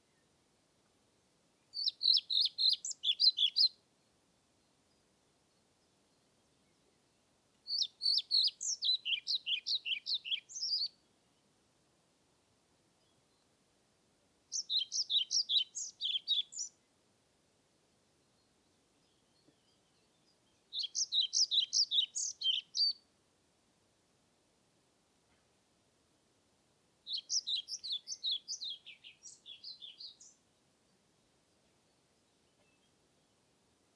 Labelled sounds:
European Pied Flycatcher (Ficedula hypoleuca)
- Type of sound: song